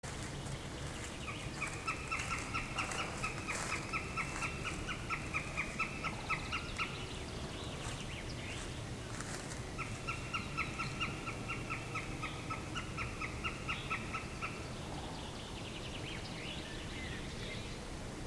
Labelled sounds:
Eurasian Jay (Garrulus glandarius)
- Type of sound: call, imitation, mimicry/imitation
- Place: Kokshamary, Zvenigovsky District, Mari El Republic, Russian Federation
- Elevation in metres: 50
- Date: 2021-05-11 06:00